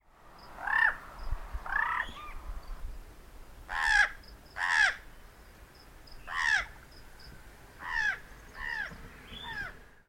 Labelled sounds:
Fan-tailed Raven (Corvus rhipidurus)
- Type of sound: flight call
- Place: Tawi Atayr, Dhofar Governorate, Oman
- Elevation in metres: 650
- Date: 2018-12-02 15:00
- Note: Calls given by birds in small loose flock, soaring over road